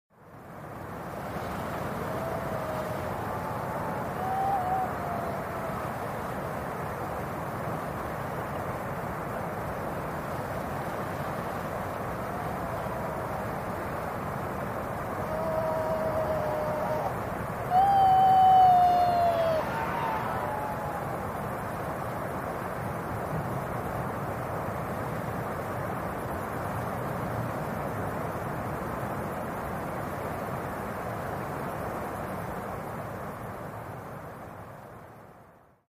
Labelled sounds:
Zino's Petrel (Pterodroma madeira)
- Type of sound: call
- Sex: female, male
- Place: Pico do Arieiro, Madeira, Portugal
- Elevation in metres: 1800
- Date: 2011-09-01 23:12
- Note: Birds flying over colony, calling. Another good example of the wing sound at 20s in the recording.Recording equipment: 2x Sennheiser MKH 20 in Crown SASS housing, Sound devices 702. Big thanks to Catarina and Hugo of Madeira Windbirds for an unforgettable expierience!